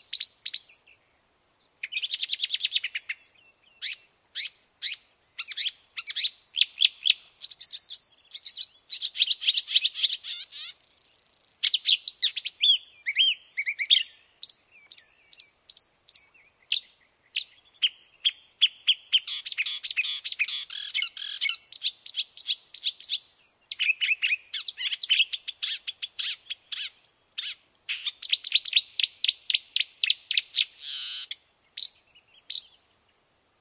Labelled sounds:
Marsh Warbler (Acrocephalus palustris)